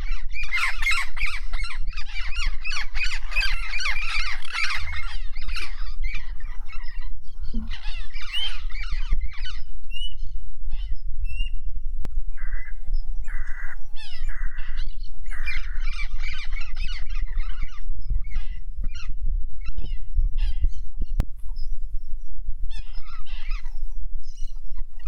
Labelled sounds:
Yellow-faced Parrot (Alipiopsitta xanthops)
- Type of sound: song